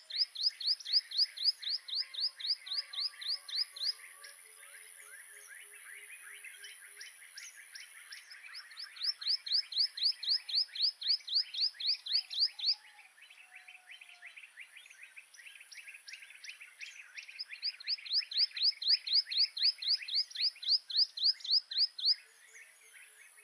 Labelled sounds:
Lemon-bellied Crombec (Sylvietta denti)
- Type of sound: song